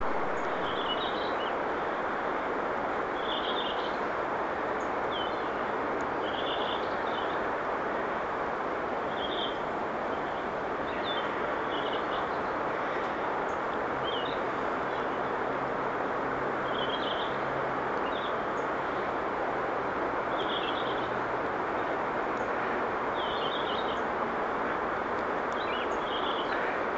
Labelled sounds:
Glossy-black Thrush (Turdus serranus)
- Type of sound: song
- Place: Cardenal Quintero, Mérida, Venezuela
- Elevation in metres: 2000
- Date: 2011-03-06 08:30